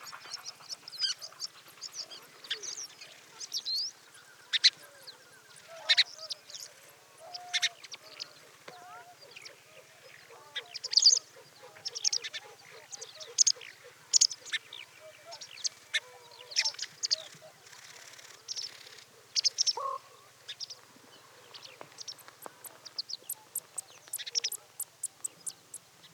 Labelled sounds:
Pere David's Snowfinch (Pyrgilauda davidiana)
- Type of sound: flight call
- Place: Tudevtei, Zavkhan, Mongolia
- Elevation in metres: 1700
- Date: 2022-09-07 08:00